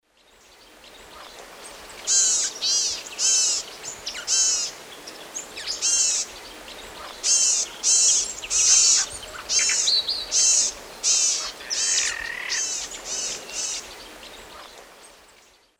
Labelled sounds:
White-browed Gnatcatcher (Polioptila bilineata)
- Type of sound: call
- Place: Loja: Lalamor, Ecuador
- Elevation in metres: 150